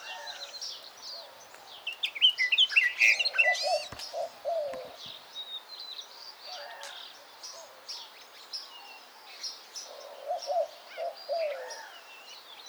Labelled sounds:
Scott's Oriole (Icterus parisorum)
- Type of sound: song